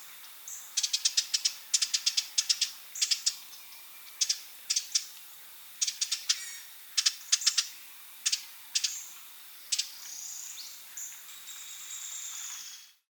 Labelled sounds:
Ruby-crowned Kinglet (Corthylio calendula)
- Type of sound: call